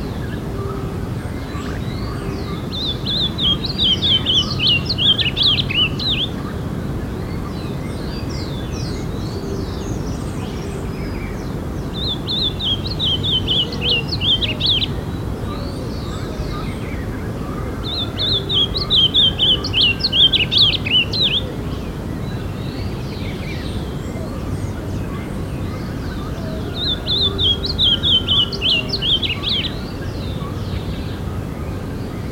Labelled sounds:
Ultramarine Grosbeak (Cyanoloxia brissonii)
- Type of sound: song